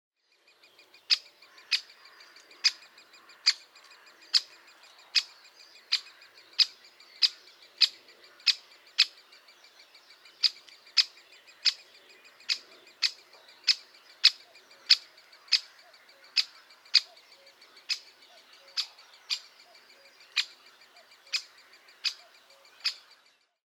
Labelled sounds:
Great Spotted Woodpecker (Dendrocopos major)
- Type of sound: call
- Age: adult, juvenile
- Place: Willebroek, Antwerpen, Vlaanderen, Belgium
- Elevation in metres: 0
- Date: 2020-05-17 08:45
- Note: Calls of adult near a nest with begging juveniles audible from within the nest hole. Adult probably alarming because of my presence